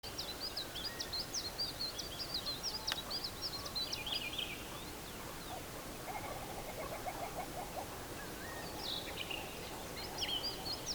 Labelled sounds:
Willow Ptarmigan (Lagopus lagopus)
- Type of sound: song
- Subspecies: koreni
- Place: Khonuu, Momskiy Natsional'nyy Ulus, Respublika Sakha (Yakutiya), Russian Federation
- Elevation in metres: 200
- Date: 2021-06-07 11:00